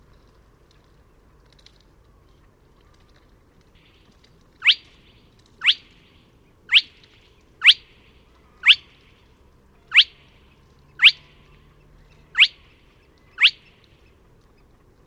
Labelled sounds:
Spotted Crake (Porzana porzana)
- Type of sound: song
- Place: De Cocksdorp, Texel, Noord-Holland, Netherlands
- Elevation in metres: 0
- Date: 2016-04-21 22:30